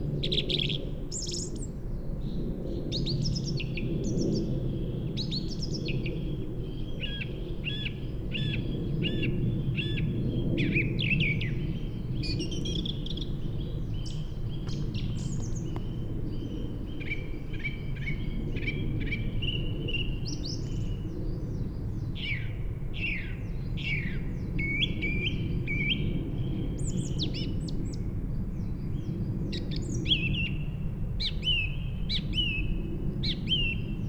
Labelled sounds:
Song Thrush (Turdus philomelos)
- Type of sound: song